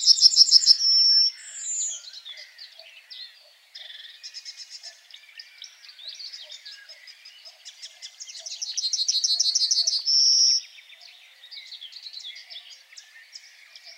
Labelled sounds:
Yellowhammer (Emberiza citrinella)
- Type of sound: song